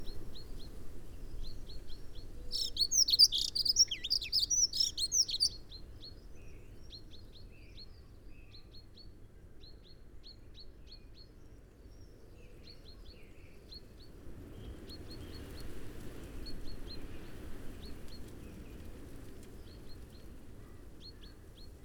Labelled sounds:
Dunnock (Prunella modularis)
- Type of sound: song
- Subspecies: occidentalis
- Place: Ryedale District (near East Lutton), North Yorkshire, England, United Kingdom
- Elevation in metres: 80
- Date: 2019-03-03 06:22